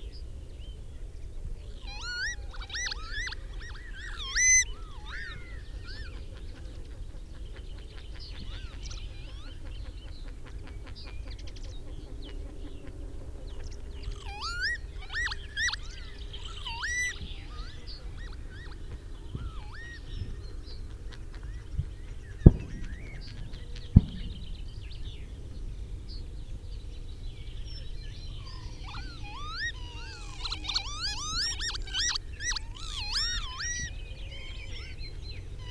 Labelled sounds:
Northern Lapwing (Vanellus vanellus)